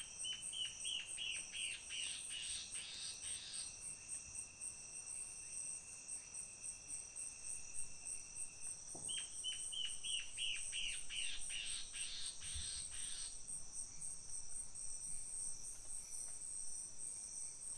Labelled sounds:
Peruvian Warbling Antbird (Hypocnemis peruviana)
- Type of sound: song